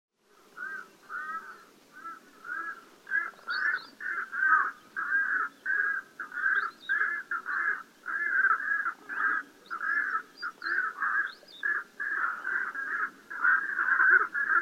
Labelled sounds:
White-bellied Bustard (Eupodotis senegalensis)
- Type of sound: song
- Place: Minyanya plain, North-western province, Zambia
- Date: 2019-09-25 06:30